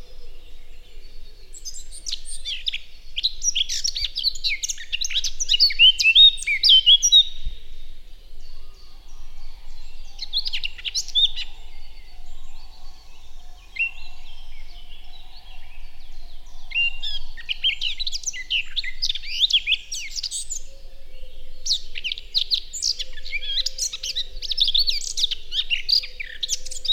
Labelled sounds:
Eurasian Blackcap (Sylvia atricapilla)
- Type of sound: song